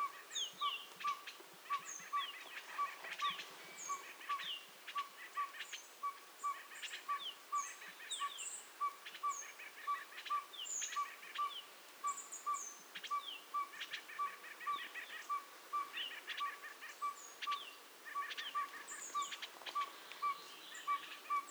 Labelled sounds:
Mountain Pygmy Owl (Glaucidium gnoma)
- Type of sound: call